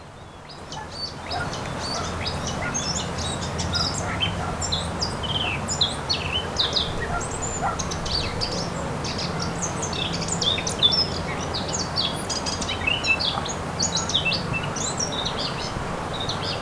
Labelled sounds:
Eurasian Blackcap (Sylvia atricapilla)
- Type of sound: song
- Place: Gedser, Kroghage, Denmark
- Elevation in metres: 1
- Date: 2014-04-27 11:27